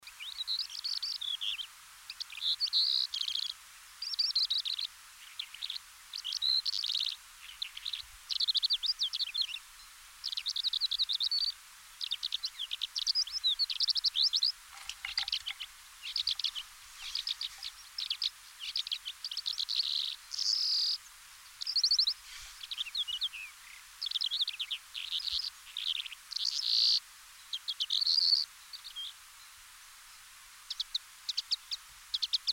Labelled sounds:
Calandra Lark (Melanocorypha calandra)
- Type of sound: song
- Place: Vale Gonçalinho, Castro Verde, Beja, Portugal
- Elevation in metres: 190
- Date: 2016-12-26 11:00